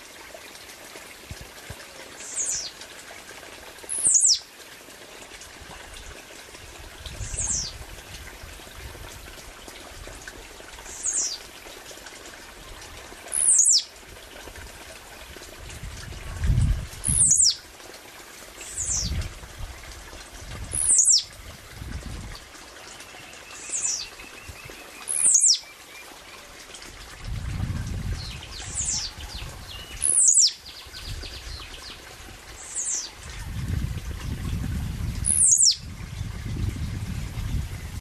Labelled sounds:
Blue-black Grassquit (Volatinia jacarina)
- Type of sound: song